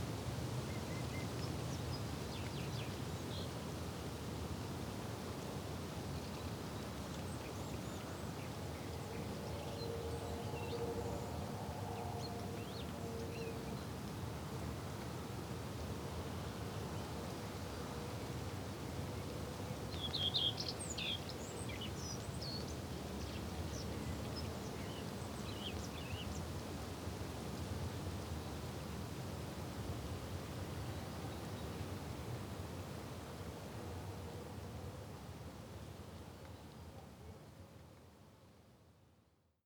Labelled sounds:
Common Redstart (Phoenicurus phoenicurus)
- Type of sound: song